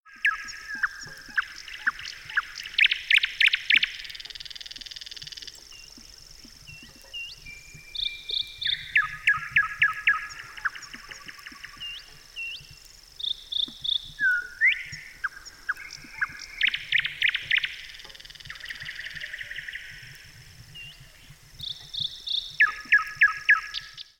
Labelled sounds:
Common Grasshopper Warbler (Locustella naevia)
- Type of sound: song
- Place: Kinda Municipality, Östergötland County, Sweden
- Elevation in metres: 90
- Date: 2022-06-11 01:25